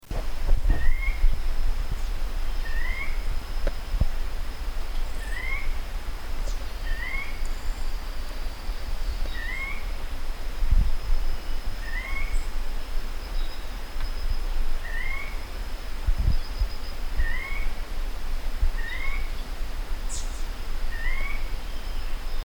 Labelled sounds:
Ruddy Foliage-gleaner (Clibanornis rubiginosus)
- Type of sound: song
- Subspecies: nigricauda
- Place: Mindo, Pichincha, Ecuador
- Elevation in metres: 1340
- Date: 2003-02-04 10:00